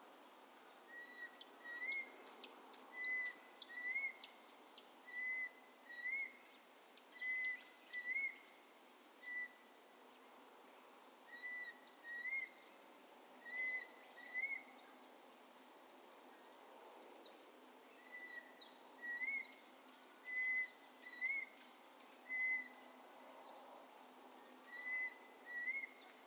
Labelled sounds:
Crested Shriketit (Falcunculus frontatus)
- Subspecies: leucogaster
- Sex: female
- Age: adult
- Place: Beekeeper Road, Flynn, Shire of York, Western Australia, Australia
- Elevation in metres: 300
- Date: 2023-07-11 08:30